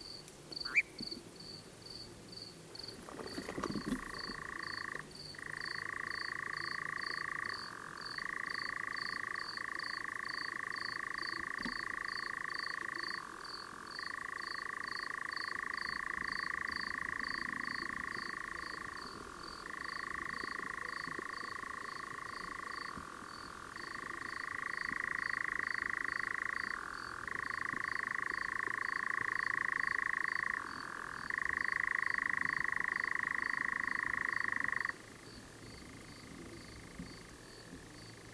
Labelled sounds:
European Nightjar (Caprimulgus europaeus)